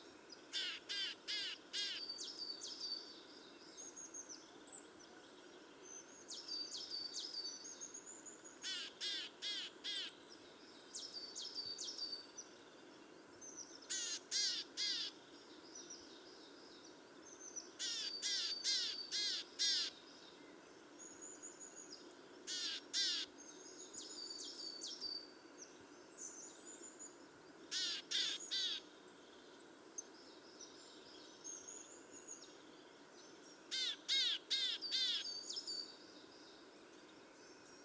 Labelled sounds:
Willow Tit (Poecile montanus)
- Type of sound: call